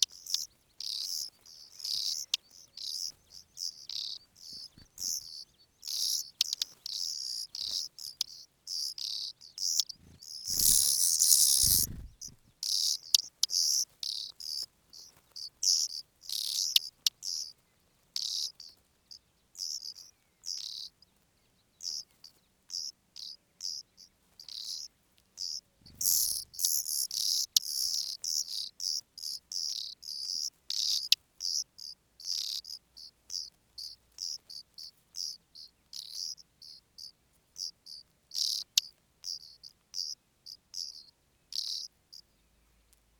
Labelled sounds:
Whinchat (Saxicola rubetra)
- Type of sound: begging call, call, hatchling or nestling, tik calls
- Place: Northumberland, England, United Kingdom
- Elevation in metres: 280
- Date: 2015-06-23 21:00